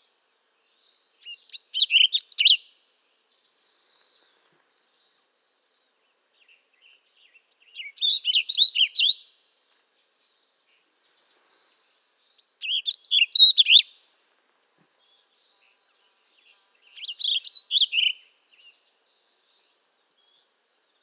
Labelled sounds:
Warbling Vireo (Vireo gilvus)
- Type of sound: song